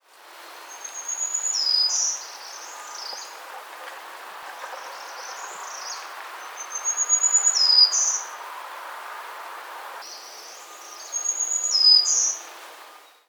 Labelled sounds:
Black-throated Green Warbler (Setophaga virens)
- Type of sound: song
- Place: Marsh Rd (near Milbridge), Washington County, Maine, United States
- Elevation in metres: 20
- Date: 2017-06-08 8:24
- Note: Natural vocalization from wooded area